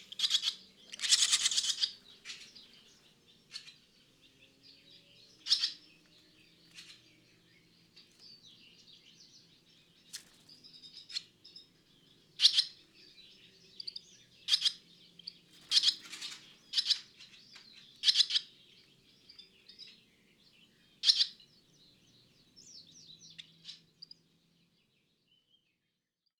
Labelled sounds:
Barn Swallow (Hirundo rustica)